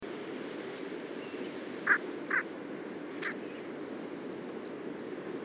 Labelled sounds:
Squacco Heron (Ardeola ralloides)
- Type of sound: flight call
- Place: Al Mughsayl, Oman
- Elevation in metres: 0
- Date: 2010-02-02 09:30
- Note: 90% certain, might be A. grayii, but lores yellow